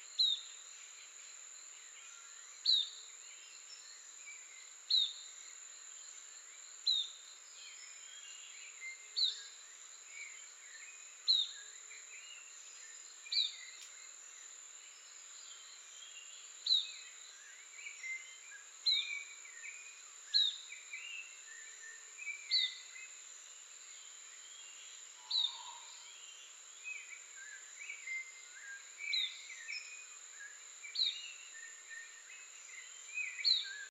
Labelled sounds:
Yellow-bellied Flycatcher (Empidonax flaviventris)
- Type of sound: call